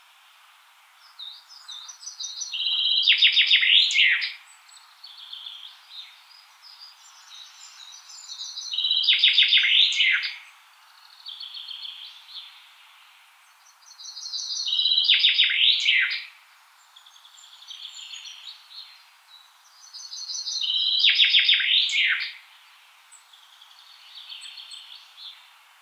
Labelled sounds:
Common Chaffinch (Fringilla coelebs)
- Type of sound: song